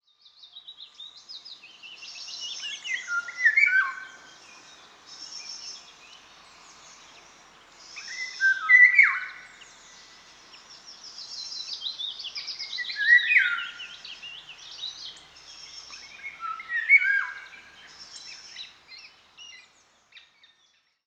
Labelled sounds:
Eurasian Golden Oriole (Oriolus oriolus)
- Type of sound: song
- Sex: male
- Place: Äxuln Bysjön, Borlänge Municipality, Dalarnas län, Sweden
- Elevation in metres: 140
- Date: 2021-07-02 08:30